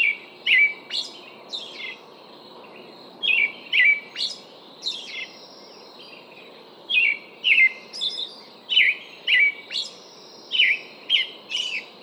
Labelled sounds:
American Robin (Turdus migratorius)
- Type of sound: song